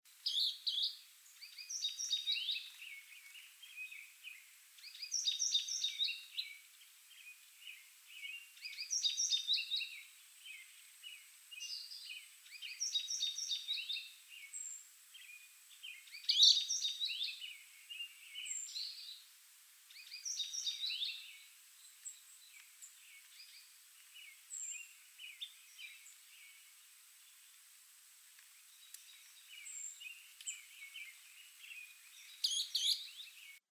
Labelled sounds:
Northern Tufted Flycatcher (Mitrephanes phaeocercus)
- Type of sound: call
- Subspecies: tenuirostris
- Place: Mesa El Campanero, Yécora, Sonora, Mexico
- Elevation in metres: 2100
- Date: 2006-07-10 13:00
- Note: two birds calling